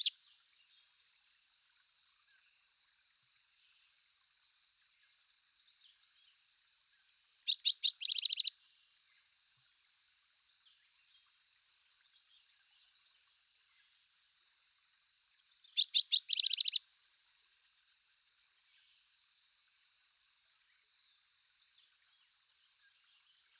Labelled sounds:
Oaxaca Sparrow (Aimophila notosticta)
- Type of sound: song